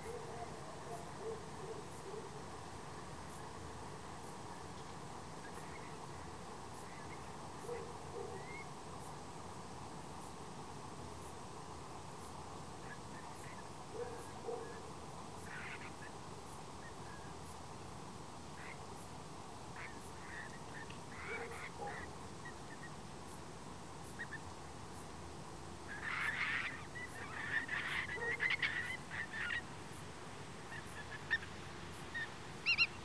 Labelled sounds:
Eurasian Whimbrel (Numenius phaeopus)
- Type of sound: nocturnal flight call